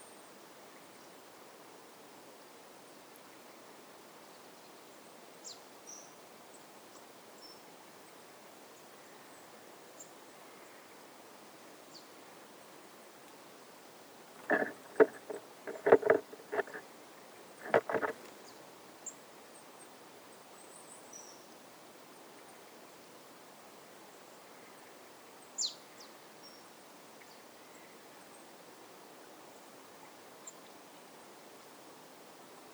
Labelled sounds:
Marsh Tit (Poecile palustris)
- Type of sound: call